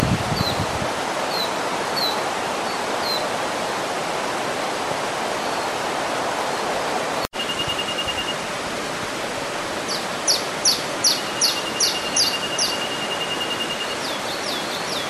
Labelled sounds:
Common Chiffchaff (Phylloscopus collybita)
- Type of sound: call, song
- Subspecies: brevirostris
- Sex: male
- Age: adult
- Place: Kuşadası, Aydın (Dilek National Park), Turkey
- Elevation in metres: 850
- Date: 2014-03-22 11:00
- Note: Recorded with a low-mid-range digital system camera and extensively filtered. Probably two birds calling, possibly male and female of pair. Only singing bird watched. Plumage not noted in detail, but a rather greyish chiffchaff. Around three metres off the ground in forest